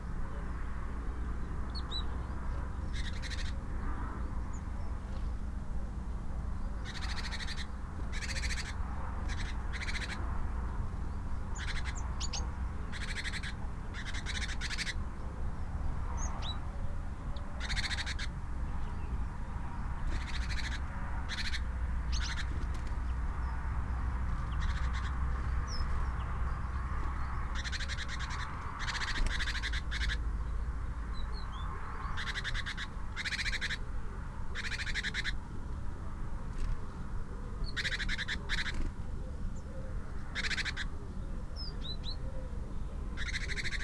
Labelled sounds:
Great Tit (Parus major)
- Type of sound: call
- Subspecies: newtoni
- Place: Ryedale District (near Helperthorpe), North Yorkshire, England, United Kingdom
- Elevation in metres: 80
- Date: 2023-01-22 08:10